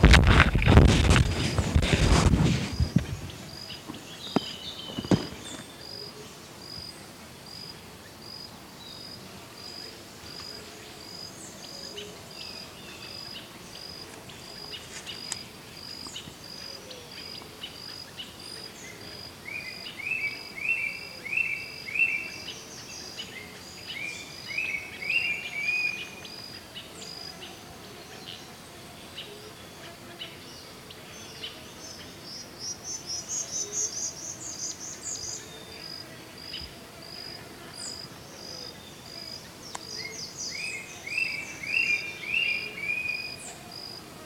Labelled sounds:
Bright-rumped Attila (Attila spadiceus)